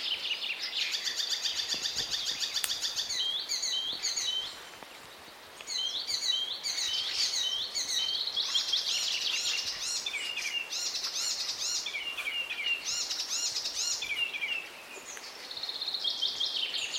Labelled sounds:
Icterine Warbler (Hippolais icterina)